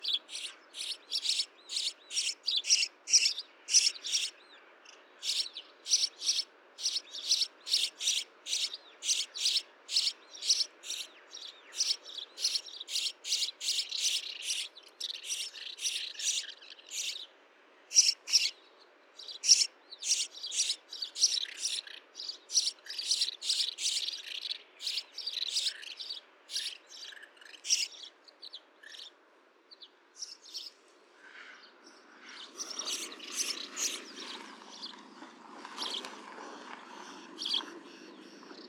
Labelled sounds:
House Sparrow (Passer domesticus)
- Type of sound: call, song
- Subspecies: domesticus
- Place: Tankhoy station (near Tankhoi), Kabansky District, Respublika Buryatiya, Russian Federation
- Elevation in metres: 480
- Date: 2013-06-11 08:00